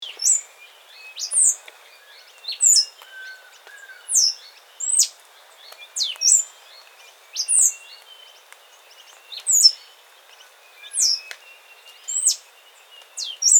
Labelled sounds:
Grey-browed Brushfinch (Arremon assimilis)
- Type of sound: song
- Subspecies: nigrifrons
- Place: Reserva Yunguilla, Azuay, Ecuador
- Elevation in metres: 1600
- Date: 2008-01-16 07:00